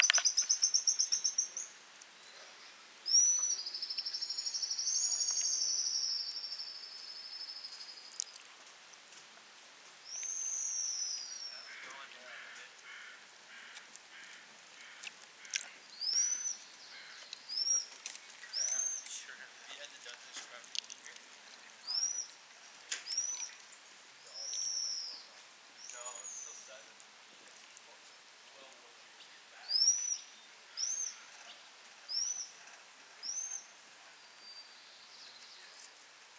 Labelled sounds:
Pigeon Guillemot (Cepphus columba)
- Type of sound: call
- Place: Orcas Island (near Eastsound), San Juan, Washington, United States
- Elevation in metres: 0
- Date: 2013-06-03 10:00